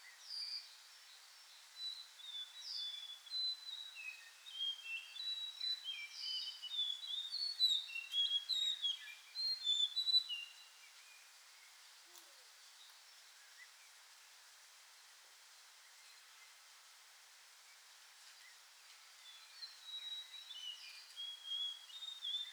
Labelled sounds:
Blue Whistling Thrush (Myophonus caeruleus)
- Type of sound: song